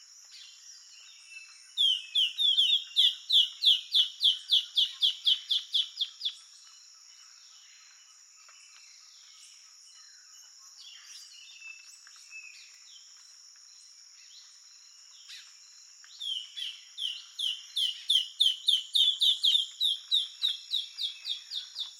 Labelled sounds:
Bare-crowned Antbird (Gymnocichla nudiceps)
- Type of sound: song
- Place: San Francisco, Antioquia (Reserva Río Claro), Colombia
- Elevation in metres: 320
- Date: 2017-01-02 07:00